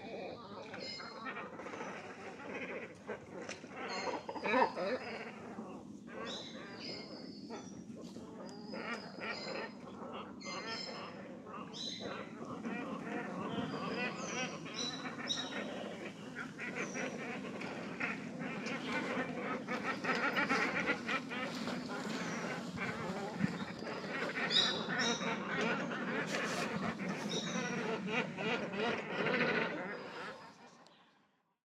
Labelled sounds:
Great Cormorant (Phalacrocorax carbo)
- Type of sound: call